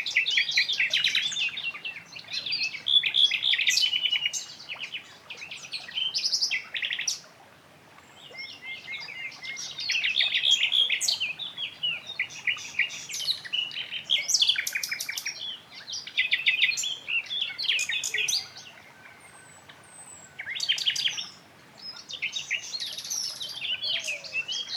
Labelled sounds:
Common Nightingale (Luscinia megarhynchos)
- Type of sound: song